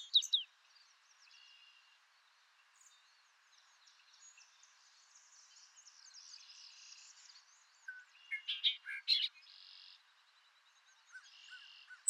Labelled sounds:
Bobolink (Dolichonyx oryzivorus)
- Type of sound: song